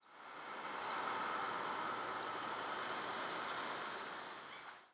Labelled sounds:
Meadow Pipit (Anthus pratensis)
- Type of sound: nocturnal flight call
- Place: Tarnos, Landes, Nouvelle-Aquitaine, France
- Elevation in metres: 40
- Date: 2020-09-23 07:17